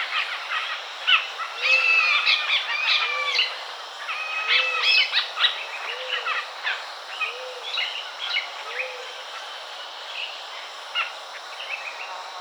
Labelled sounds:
Black Bulbul (Hypsipetes leucocephalus)
- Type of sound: call